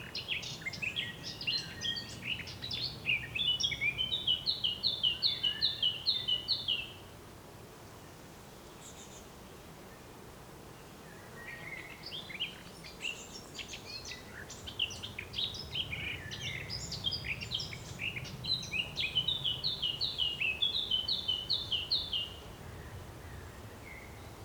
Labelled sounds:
Eurasian Blackcap (Sylvia atricapilla)
- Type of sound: song